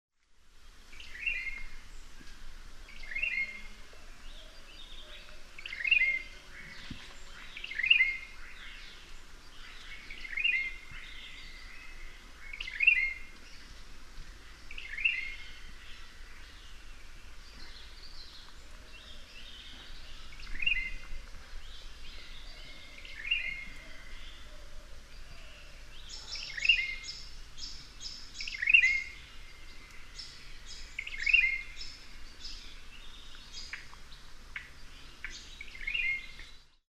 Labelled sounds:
White-bellied Wren (Uropsila leucogastra)
- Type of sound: song
- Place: PN Yaxhá, Petén, Guatemala
- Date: 2024-02-20 08:00